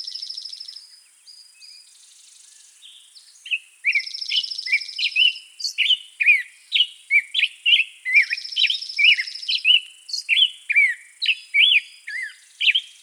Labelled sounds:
Black-headed Grosbeak (Pheucticus melanocephalus)
- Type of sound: song